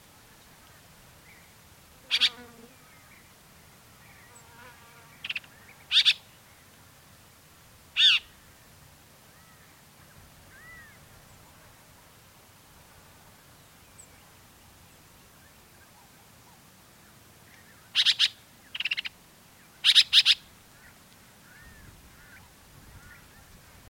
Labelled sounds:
Black-faced Woodswallow (Artamus cinereus)
- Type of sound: call